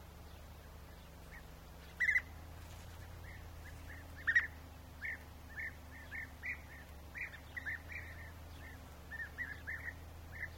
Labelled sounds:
European Bee-eater (Merops apiaster)